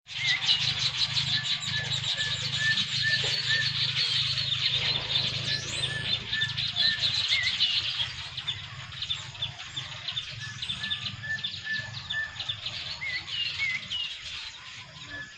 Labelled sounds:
Village Weaver (Ploceus cucullatus)
- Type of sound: song
- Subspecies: nigriceps
- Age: adult
- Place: Mandegee farm, oloitoktok, Kenya
- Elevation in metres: 1500
- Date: 2020-11-04 17:52
- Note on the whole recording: several birds displaying at the nest,a rüppell's ronin-chat heard at the start of the recording